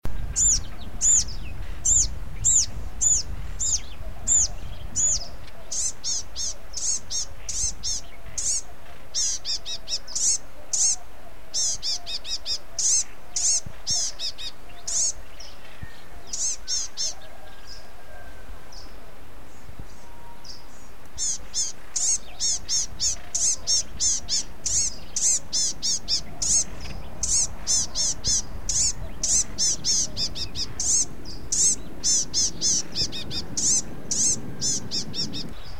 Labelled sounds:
Blue-grey Gnatcatcher (Polioptila caerulea)
- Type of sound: call
- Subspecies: obscura
- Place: Mexico San Isidro, Rio La Purisima, Baja Sur, Mexico
- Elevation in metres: 100
- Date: 2007-03-16 11:00